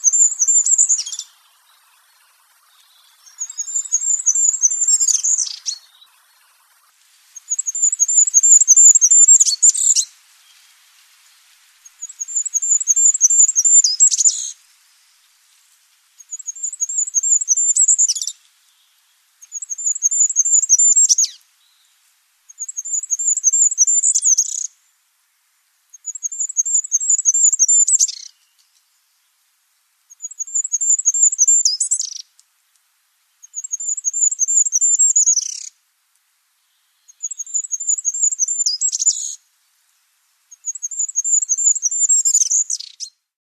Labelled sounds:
Goldcrest (Regulus regulus)